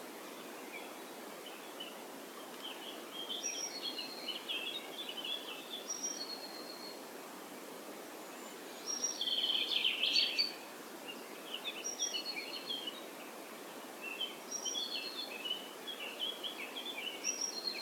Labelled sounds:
Eurasian Blue Tit (Cyanistes caeruleus)